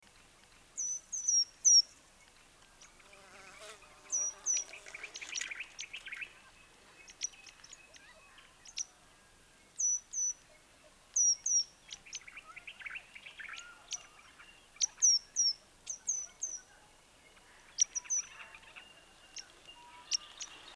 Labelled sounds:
Black-cheeked Waxbill (Brunhilda charmosyna)
- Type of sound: call
- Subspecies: charmosyna
- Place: Negele - Filtu Road, 32 km east of Negele, Ethiopia
- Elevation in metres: 1200
- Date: 2015-01-04 10:30
- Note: calls from a small flock of this species moving low in tall, disturbed thornscrub